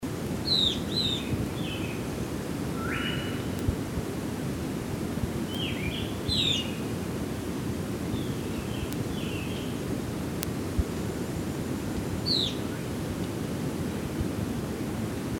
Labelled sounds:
Grey-breasted Flycatcher (Lathrotriccus griseipectus)
- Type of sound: call
- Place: Loja: Tambo Negro 10 km E Macará, Ecuador
- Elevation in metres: 650
- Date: 1991-03-10 17:45